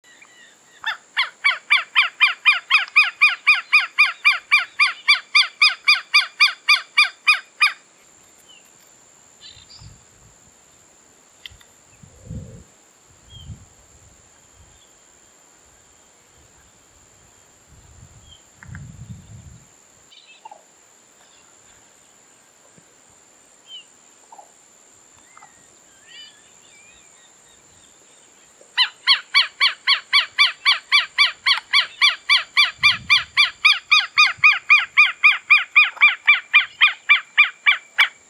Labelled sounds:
Southern Lapwing (Vanellus chilensis)
- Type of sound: song
- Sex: female, male
- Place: Santa Rita do Novo Destino, Goiás, Chácara Jayrson, Brazil
- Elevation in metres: 500
- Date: 2018-04-28 17:08